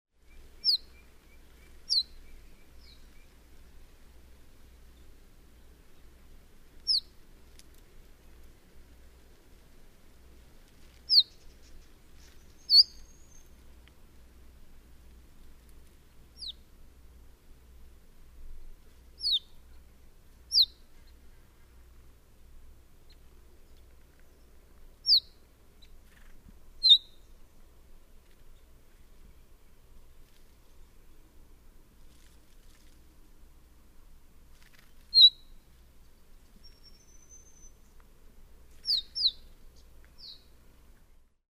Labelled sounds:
Black-headed Honeyeater (Melithreptus affinis)
- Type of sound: call
- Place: Missionary Road, North Bruny, Tasmania, Australia
- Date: 2023-11-01 13:00